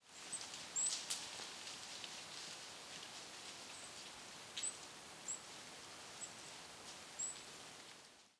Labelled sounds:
Coal Tit (Periparus ater)
- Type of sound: call, high pitched contact call
- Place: Bludesch (near Schnifis), Feldkirch District, Vorarlberg, Austria
- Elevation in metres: 650
- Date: 2021-11-28 10:30
- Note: mixed species flock in mixed coniferous-deciduous forest, focus on Coal Tit foraging in a small spruce tree in the undergrowth (distance ~5-10m)